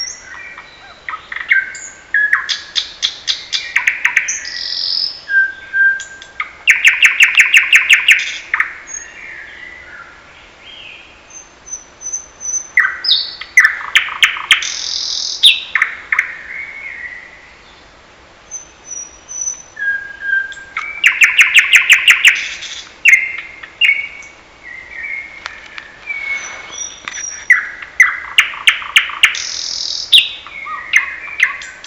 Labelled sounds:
Thrush Nightingale (Luscinia luscinia)
- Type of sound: song